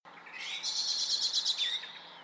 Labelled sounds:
Common Blackbird (Turdus merula)
- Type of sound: alarm call
- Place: Gedser, Danmarksgade, Denmark
- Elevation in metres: 8
- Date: 2017-05-07 06:31